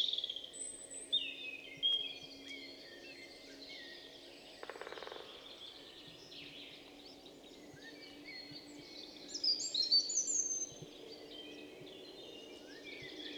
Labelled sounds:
Great Spotted Woodpecker (Dendrocopos major)
- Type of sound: drumming